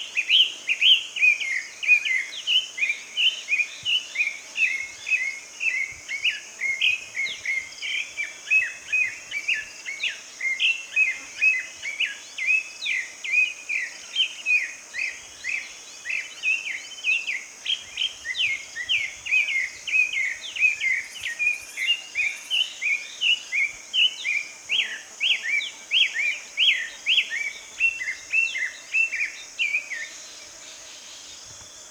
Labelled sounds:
African Thrush (Turdus pelios)
- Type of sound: song